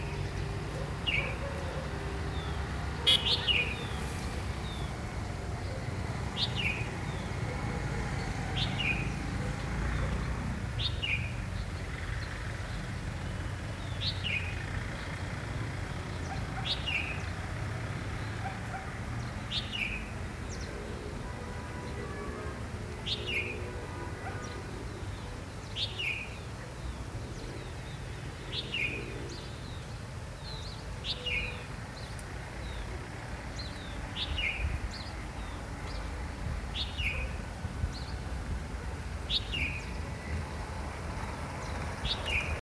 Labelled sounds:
Himalayan Bulbul (Pycnonotus leucogenys)
- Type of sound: song